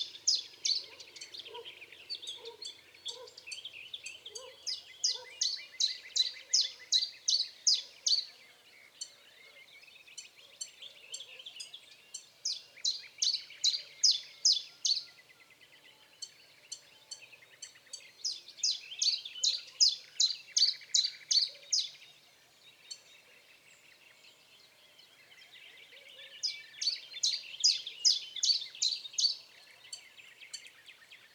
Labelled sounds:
Common Chiffchaff (Phylloscopus collybita)
- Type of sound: song